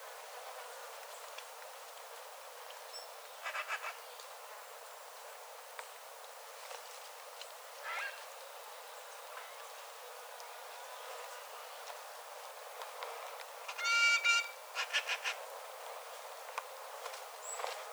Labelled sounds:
Southern Mountain Cacique (Cacicus chrysonotus)
- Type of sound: call